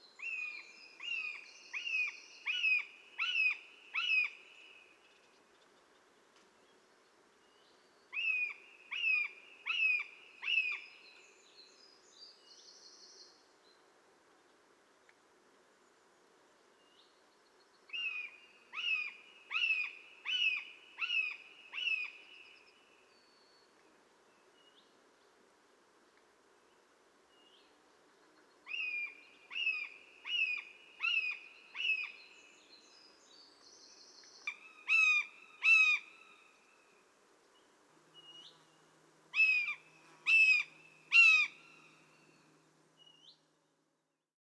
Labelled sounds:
Common Buzzard (Buteo buteo)
- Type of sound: alarm call